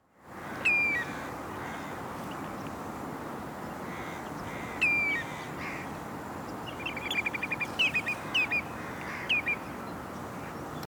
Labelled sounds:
Common Redshank (Tringa totanus)
- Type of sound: call
- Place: Mumbai, Mumbai Suburban, Maharashtra, India
- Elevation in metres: 10
- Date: 2014-11-30 08:30
- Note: bird was probing in mud